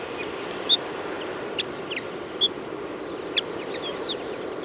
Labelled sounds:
Common Linnet (Linaria cannabina)
- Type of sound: flight call
- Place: Carolles, Manche, Normandie, France
- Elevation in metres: 50
- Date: 2021-11-01 09:30